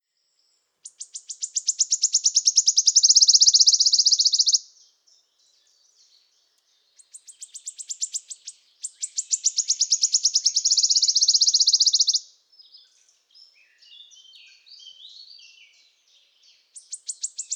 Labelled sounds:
Wood Warbler (Phylloscopus sibilatrix)
- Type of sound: song
- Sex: male
- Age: adult
- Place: Egmond-Binnen, Bergen, North Holland, Netherlands
- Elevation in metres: 20
- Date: 2020-05-15 08:30